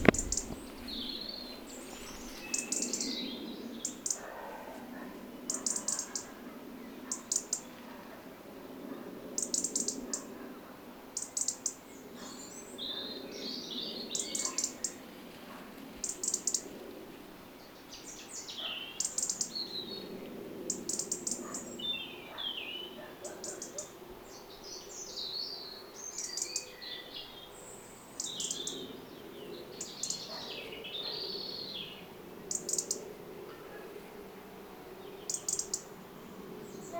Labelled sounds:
European Robin (Erithacus rubecula)
- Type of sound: call
- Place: Rearsby, Leicestershire, England, United Kingdom
- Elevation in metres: 70
- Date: 2020-05-18 21:17